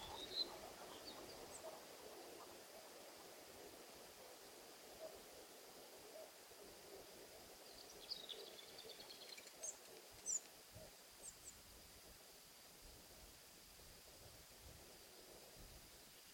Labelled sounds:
Semicollared Flycatcher (Ficedula semitorquata)
- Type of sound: song